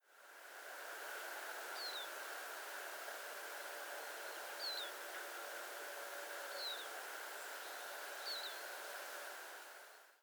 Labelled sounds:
Eurasian Siskin (Spinus spinus)
- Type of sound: flight call
- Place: Tychy Hetmańska (near Tychy), Tychy, śląskie, Poland
- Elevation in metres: 260
- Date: 2019-10-12 06:45